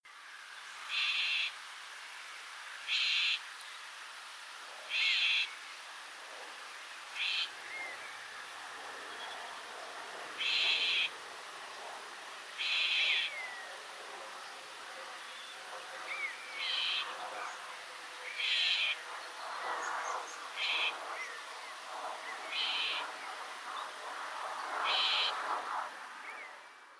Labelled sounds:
Great Grey Shrike (Lanius excubitor)
- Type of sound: call
- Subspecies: excubitor
- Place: Versonnex, Ain, France
- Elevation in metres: 500
- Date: 2014-11-03 09:00
- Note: This bird was also singing for a while, but fairly quietly so no good recording